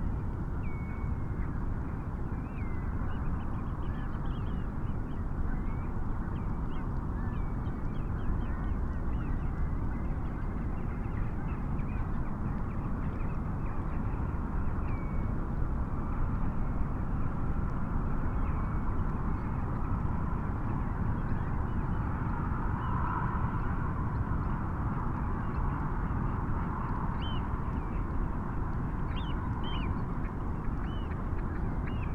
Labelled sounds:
Pink-footed Goose (Anser brachyrhynchus)